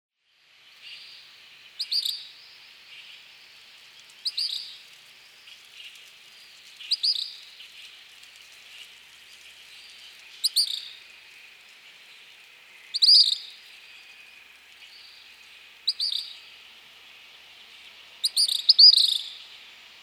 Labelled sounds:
Grey Kingbird (Tyrannus dominicensis)
- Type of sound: call, flight call
- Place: Tavernier Towne II Shopping Center, Monroe County, Florida, United States
- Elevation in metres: 0
- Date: 2014-07-05 06:45
- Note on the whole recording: two on wire, flew off together at end in grocery store parking lot